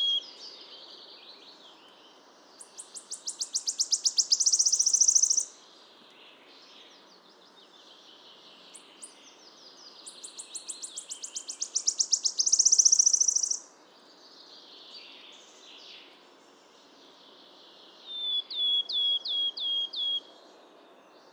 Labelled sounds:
Wood Warbler (Phylloscopus sibilatrix)
- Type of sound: song